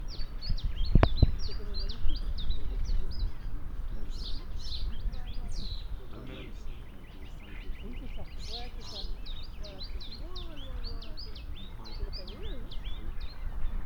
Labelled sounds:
Common Chiffchaff (Phylloscopus collybita)
- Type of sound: song
- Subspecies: tristis
- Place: Prés de l’Oie (near Meinier), Genève, Genève, Switzerland
- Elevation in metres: 420
- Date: 2021-04-21 08:00